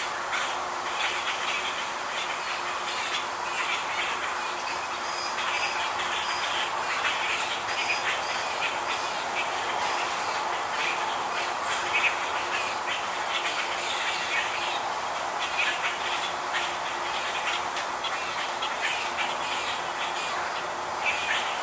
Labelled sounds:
Common Grackle (Quiscalus quiscula)
- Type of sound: flight call